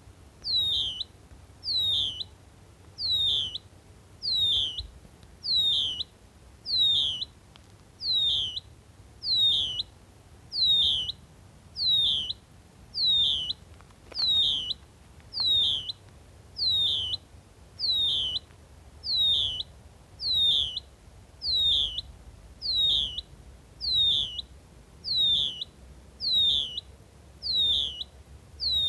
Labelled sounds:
Band-winged Nightjar (Systellura longirostris)